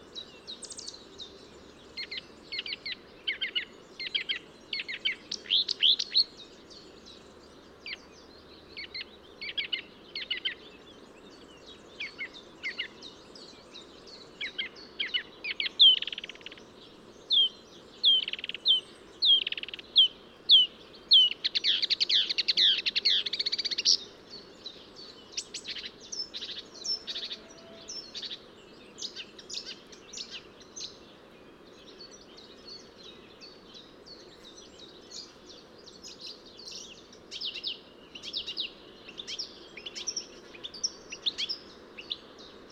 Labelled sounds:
Marsh Warbler (Acrocephalus palustris)
- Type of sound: song